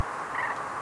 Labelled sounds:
Common Moorhen (Gallinula chloropus)
- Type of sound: flight call
- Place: Maarn, Utrechtse Heuvelrug, Utrecht, Netherlands
- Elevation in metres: 10
- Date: 2018-04-11 23:30